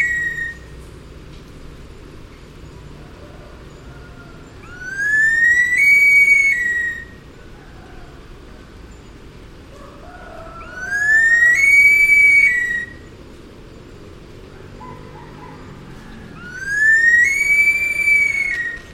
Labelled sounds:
Green-backed Kingfisher (Actenoides monachus)
- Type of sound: song